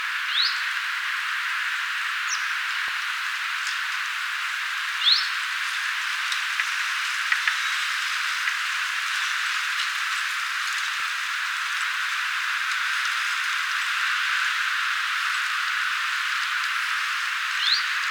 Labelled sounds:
Common Rosefinch (Carpodacus erythrinus)
- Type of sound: call
- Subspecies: grebnitskii
- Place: Baikal Ringing Station, Tankhoy, Irkutsk, Russian Federation
- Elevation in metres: 440
- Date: 2018-05-18 09:04